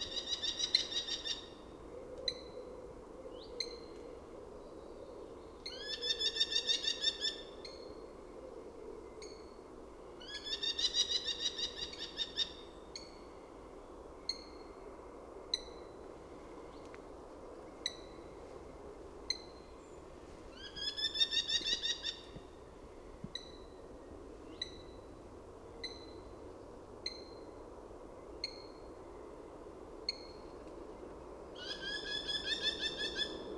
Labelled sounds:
Eurasian Hobby (Falco subbuteo)
- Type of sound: alarm call